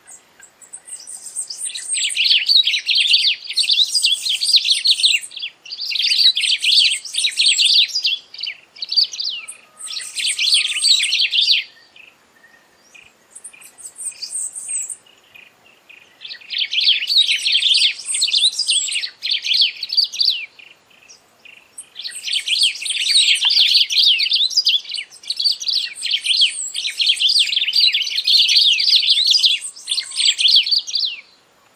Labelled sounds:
Black-throated Saltator (Saltatricula atricollis)
- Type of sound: song
- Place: Araguaína, State of Tocantins Campus UFT, Brazil
- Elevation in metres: 260
- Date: 2019-07-19 8:53